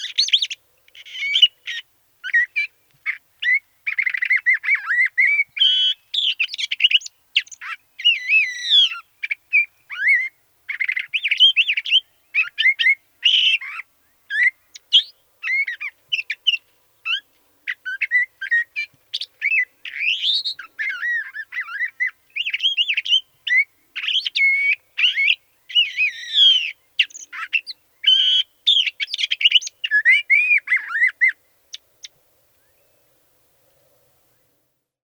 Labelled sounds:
LeConte's Thrasher (Toxostoma lecontei)
- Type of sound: song